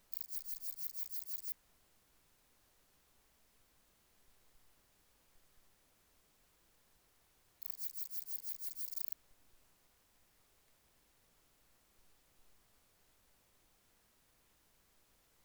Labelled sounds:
Akarnanika Greek Bush-cricket (Parnassiana nigromarginata)
- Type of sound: calling song